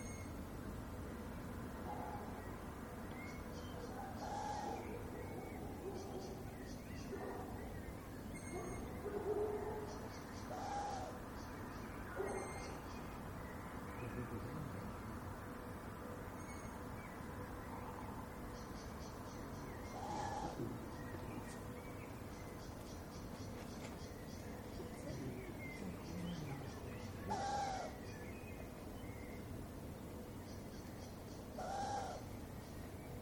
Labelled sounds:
Long-eared Owl (Asio otus)